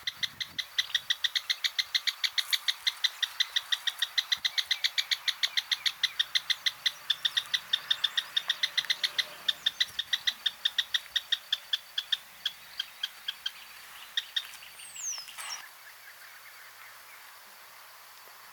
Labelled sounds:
Great Xenops (Megaxenops parnaguae)